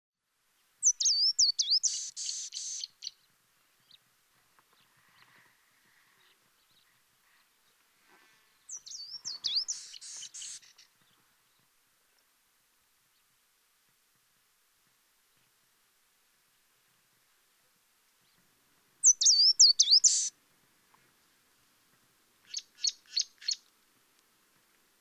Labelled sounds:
Fairy Flycatcher (Stenostira scita)
- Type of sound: song
- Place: P2250, Tangua, Western Cape, South Africa
- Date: 2017-09-19 10:00